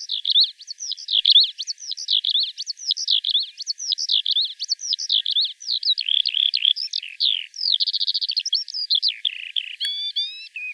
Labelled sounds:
Eurasian Skylark (Alauda arvensis)
- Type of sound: song